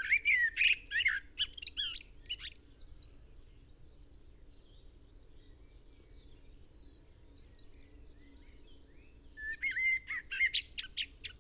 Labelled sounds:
Common Blackbird (Turdus merula)
- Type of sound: song